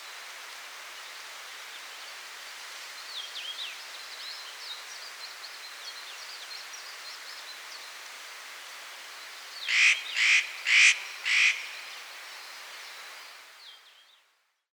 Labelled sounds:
Spotted Nutcracker (Nucifraga caryocatactes)
- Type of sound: call